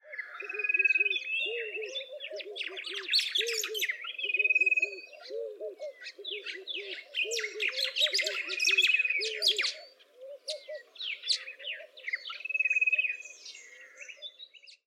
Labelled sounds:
Brubru (Nilaus afer)
- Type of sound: call
- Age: adult
- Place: City of Matlosana (near Klerksdorp), Southern DC, North West, South Africa
- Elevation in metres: 1400
- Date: 2022-03-16 05:30
- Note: Bird calling from scattered thorn trees